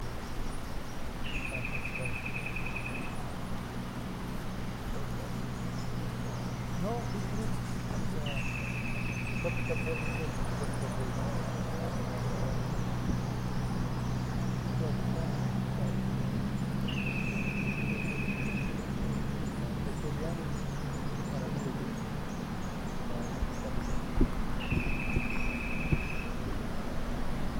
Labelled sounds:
Equatorial Antpitta (Grallaria saturata)
- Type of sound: alarm call
- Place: Loja: Bosque Protegido Huashapamba, Ecuador
- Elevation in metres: 2900
- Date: 2020-01-27 08:51